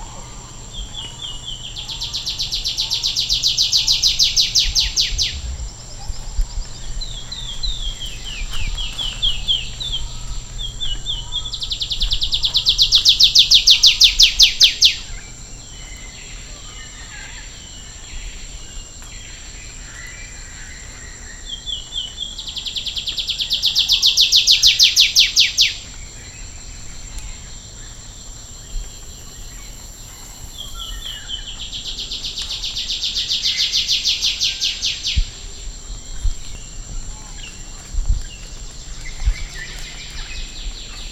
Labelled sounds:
Buff-rumped Warbler (Myiothlypis fulvicauda)
- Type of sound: song